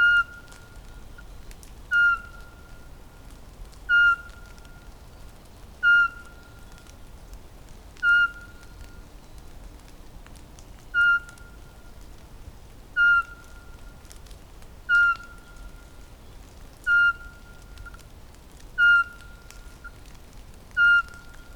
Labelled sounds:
Eurasian Pygmy Owl (Glaucidium passerinum)
- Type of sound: song